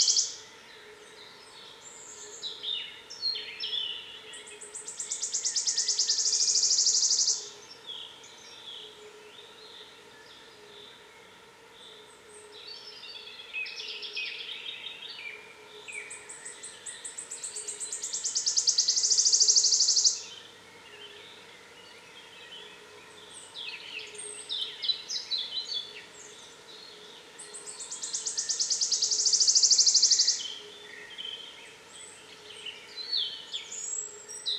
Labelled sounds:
Wood Warbler (Phylloscopus sibilatrix)
- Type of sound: song